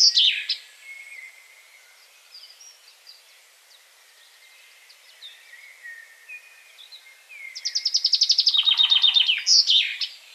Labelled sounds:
Common Chaffinch (Fringilla coelebs)
- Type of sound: song